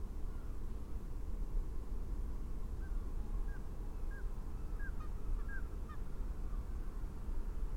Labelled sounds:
Common Scoter (Melanitta nigra)
- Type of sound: nocturnal flight call
- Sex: female, male
- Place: Great Britain, North Yorkshire, England, United Kingdom
- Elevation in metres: 30
- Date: 2021-04-14 00:00